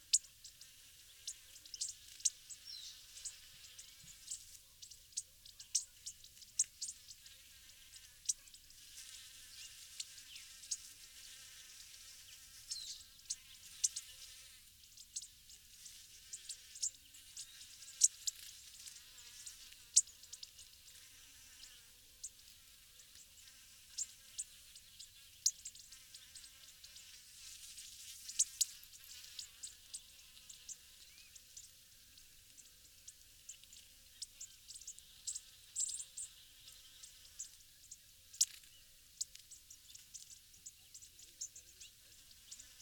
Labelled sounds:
American Bushtit (Psaltriparus minimus)
- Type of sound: call